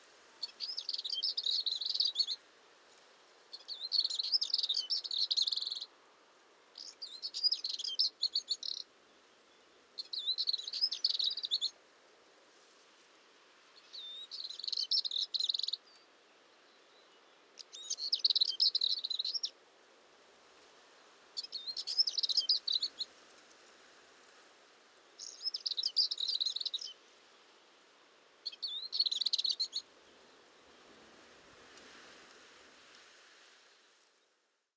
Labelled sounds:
Marmora's Warbler (Curruca sarda)